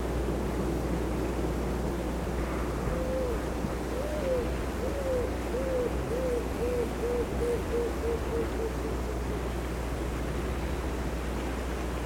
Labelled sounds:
Henderson Fruit Dove (Ptilinopus insularis)
- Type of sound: song
- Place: Henderson I., Pitcairn Group, UK, United Kingdom
- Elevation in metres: 20
- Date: 2012-02-21 11:00
- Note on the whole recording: Seen in tops of trees which achieve a generally low height of about 2 meters